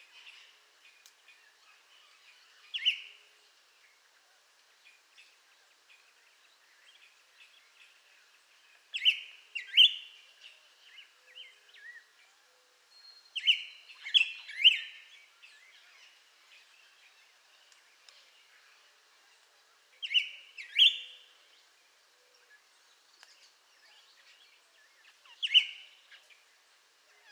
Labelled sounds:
Yellow Grosbeak (Pheucticus chrysopeplus)
- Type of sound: song